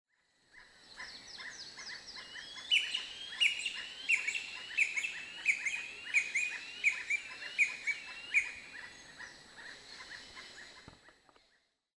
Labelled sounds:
Strong-billed Woodcreeper (Xiphocolaptes promeropirhynchus)
- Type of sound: call
- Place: Montaña La Estrechura o Crudeza, Guata, Olancho, Honduras
- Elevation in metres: 1400
- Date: 2013-05-04 06:30